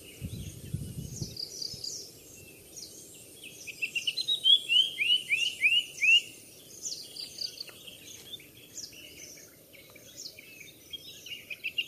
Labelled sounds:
Black-headed Cuckooshrike (Lalage melanoptera)
- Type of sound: song